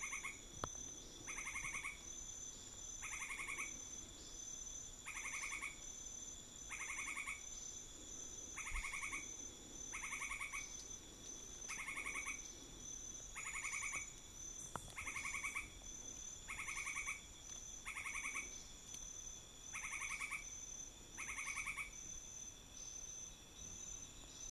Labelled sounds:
White-crowned Tapaculo (Scytalopus atratus)
- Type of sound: song